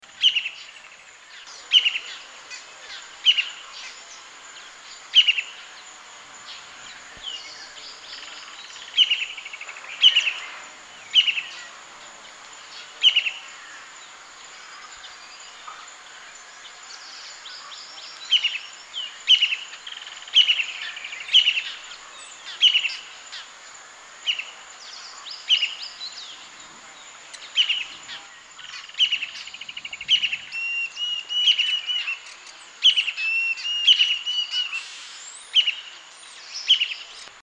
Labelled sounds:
Brown-hooded Kingfisher (Halcyon albiventris)
- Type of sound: song
- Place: Mvuu, Liwonde, Malawi
- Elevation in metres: 480
- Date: 2015-12-06 18:04
- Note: Although not seen making the vocalisation, this species was in the area and the sounds are a fairly good match for some of the uploaded sounds of this species